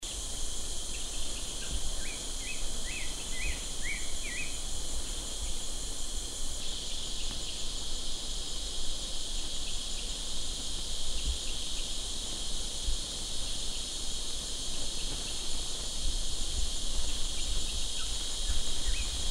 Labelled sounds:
Long-billed Bernieria (Bernieria madagascariensis)
- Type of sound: song
- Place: Ankarafantsika National Park, Mahajanga Province, Madagascar
- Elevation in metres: 180
- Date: 2013-12-04 10:30